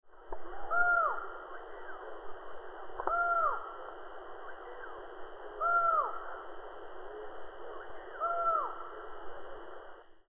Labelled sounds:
Collared Forest Falcon (Micrastur semitorquatus)
- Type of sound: song
- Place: Colima, Cuscatlan, El Salvador
- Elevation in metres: 260
- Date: 2013-03-25 05:30
- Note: Recorded at Colima Protected Area. Amplified recording